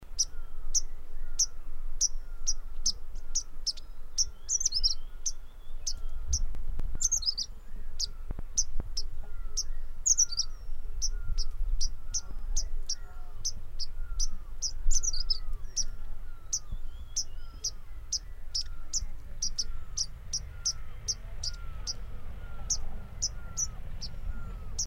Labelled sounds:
Grey-sided Bush Warbler (Cettia brunnifrons)
- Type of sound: call, song
- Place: Eaglenest Wildlife Sanctuary, Arunachal Pradesh, India
- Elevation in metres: 2150
- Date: 2011-04-22 18:00